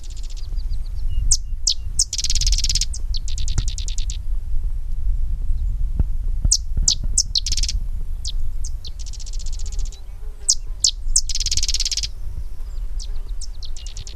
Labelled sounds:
Sedge Wren (Cistothorus stellaris)
- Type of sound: song